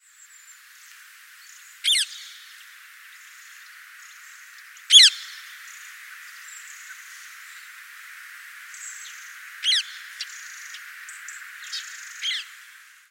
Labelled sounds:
Rose-ringed Parakeet (Psittacula krameri)
- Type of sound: call, migrating bird
- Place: Eriskircher Ried Friedrichshafen, Germany
- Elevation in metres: 400
- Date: 2014-10-19 11:30
- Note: migrating bird together with Corvus monedula, a species of Psittacula, perhaps Psittacula krameri ? Thanks for your help, best regards M.Hemprich